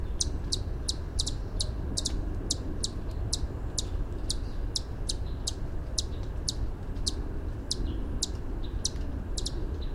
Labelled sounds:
White-eared Hummingbird (Basilinna leucotis)
- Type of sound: call
- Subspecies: leucotis
- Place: Mex DF entrance Desierto de los Leones, Mexico
- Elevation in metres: 2900
- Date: 2016-11-01 08:00